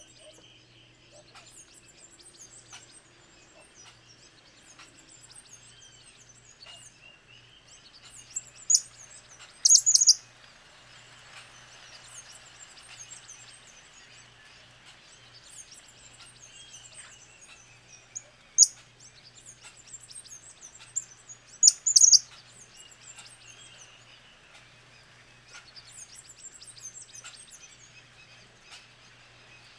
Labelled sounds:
Cattle Tyrant (Machetornis rixosa)
- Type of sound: dawn song